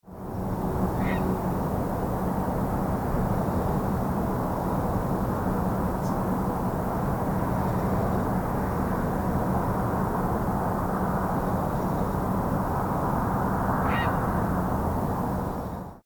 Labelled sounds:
Grey Heron (Ardea cinerea)
- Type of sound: nocturnal flight call
- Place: Pihlajamäki, Helsinki, Uusimaa, Finland
- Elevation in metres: 40
- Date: 2020-07-20 00:09